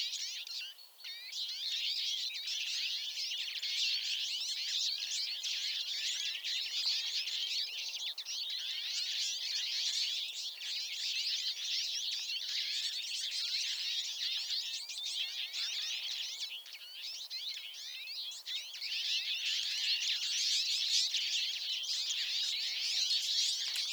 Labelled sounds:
Twite (Linaria flavirostris)
- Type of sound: song